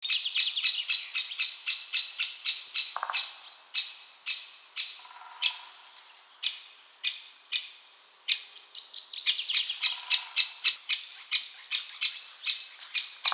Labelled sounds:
Great Spotted Woodpecker (Dendrocopos major)
- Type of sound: alarm call, call
- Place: NSG Seeholz (near Dießen am Ammersee), Landsberg/L., Oberbayern, Bayern, Germany
- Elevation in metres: 550
- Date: 2017-02-19 10:28
- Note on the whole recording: The Seeholz is a little protected wood near Ammersee with big old oaks, so a lot of different species of Woodpeckers are living there and are very active at moment, even Middle Spotted Woodpecker. These Great Spotted Woodpeckers call as I think extraordinary long and very excited series